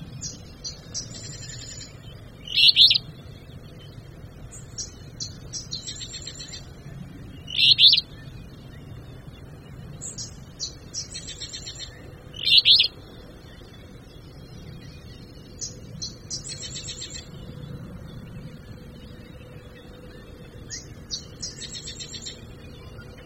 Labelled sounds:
Alder Flycatcher (Empidonax alnorum)
- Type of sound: song